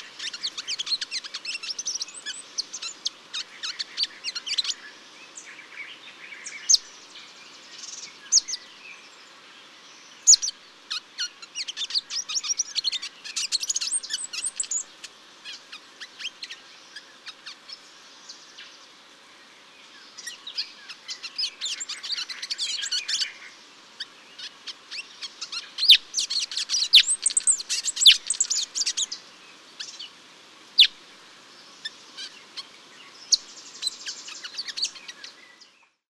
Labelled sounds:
Copper Sunbird (Cinnyris cupreus)
- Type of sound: song